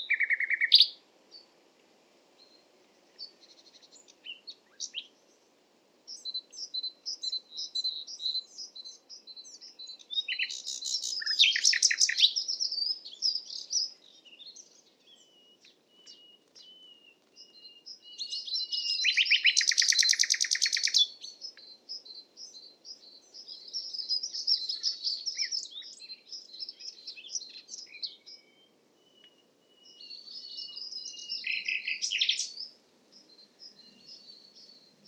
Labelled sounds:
Common Nightingale (Luscinia megarhynchos)
- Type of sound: song